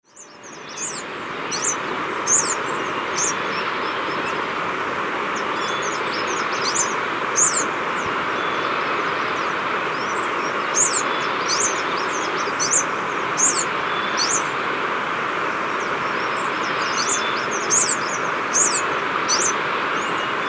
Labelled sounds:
Rufous-chested Tanager (Thlypopsis ornata)
- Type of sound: dawn song
- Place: Azuay: upper Yunguilla Valley, Ecuador
- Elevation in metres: 1650
- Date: 2002-03-06